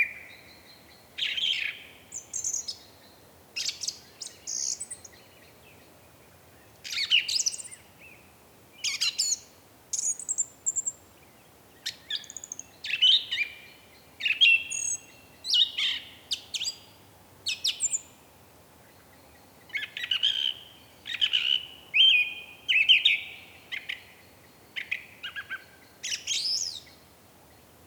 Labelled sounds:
Song Thrush (Turdus philomelos)
- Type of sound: song